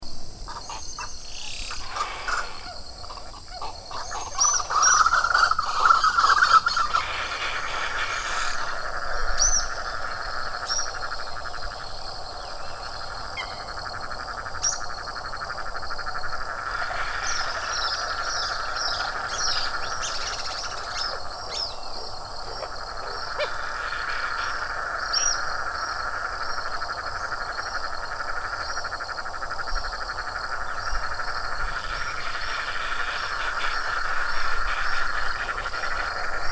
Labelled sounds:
Greater Ani (Crotophaga major)
- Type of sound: call
- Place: Reserva Ecológica de Guapi Açu (REGUA), RJ, Brazil
- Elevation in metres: 30
- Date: 2014-08-15 09:18
- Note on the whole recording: Extended cut of individual calls and subsequent whinny chorus by 3-4 birds. Given from bank shrubs by wetland pond